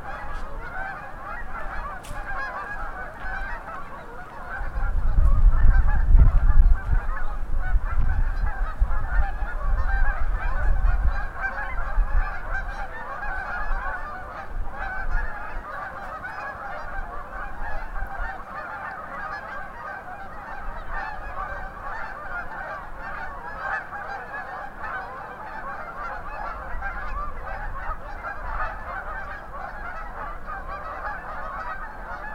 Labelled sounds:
Canada Goose (Branta canadensis)
- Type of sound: call